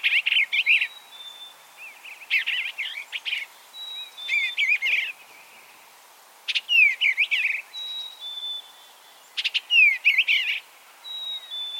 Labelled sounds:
Eastern Bluebird (Sialia sialis)
- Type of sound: song